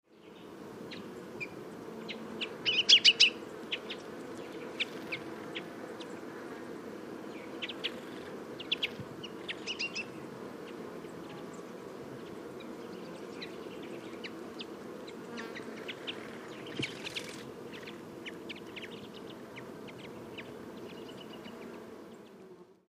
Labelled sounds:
Common Chaffinch (Fringilla coelebs)
- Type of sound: call
- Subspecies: maderensis
- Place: Poiso, Madeira, Portugal
- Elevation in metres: 1380
- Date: 2011-09-03 10:22
- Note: The typical calls of the Madeiran subspecies and flight calls as the birds fly out of a tree